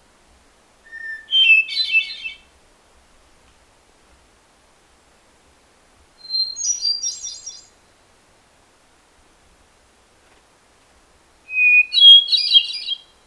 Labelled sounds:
Hermit Thrush (Catharus guttatus)
- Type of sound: song